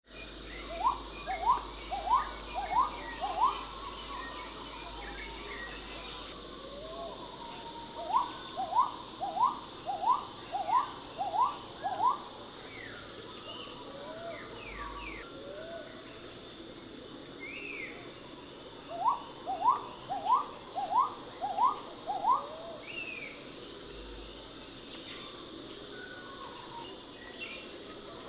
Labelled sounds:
Amboyna Cuckoo-Dove (Macropygia amboinensis)
- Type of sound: song
- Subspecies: kerstingi
- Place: Biak Island, Papua, Indonesia
- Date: 2009-08-08